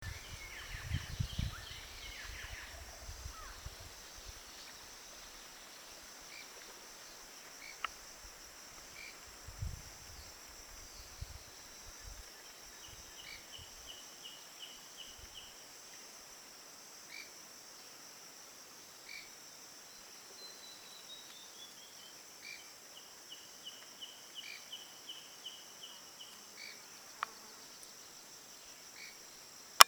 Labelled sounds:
Acre Tody-Tyrant (Hemitriccus cohnhafti)
- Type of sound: song
- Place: Rio Branco, State of Acre, Brazil
- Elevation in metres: 200
- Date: 2015-07-23 09:05
- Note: Recorded in the "Ramal do Noca" a vicinal of Transacreana Road, eastern Acre